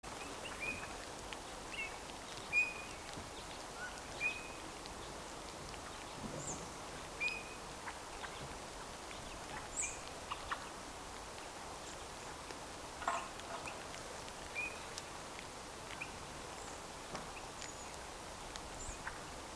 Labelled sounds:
Eurasian Bullfinch (Pyrrhula pyrrhula)
- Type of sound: call
- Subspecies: ssp
- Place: Viktoriya, gorod Cheboksary, Chuvashia, Russian Federation
- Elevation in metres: 120
- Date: 2016-10-21 10:00